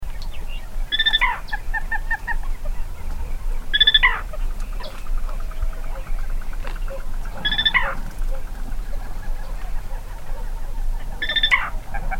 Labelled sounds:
Black Rail (Laterallus jamaicensis)
- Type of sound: song
- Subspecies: tuerosi
- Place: SW shore Lago Junin, Junin dept., Peru
- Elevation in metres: 4100
- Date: 2016-08-16 19:00
- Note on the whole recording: Natural, unprovoked recording of unseen bird, approx 3m distance in dense reeds with ~20cm of water. One bit of handling noise edited out but song interval maintained. Amplified (~4db)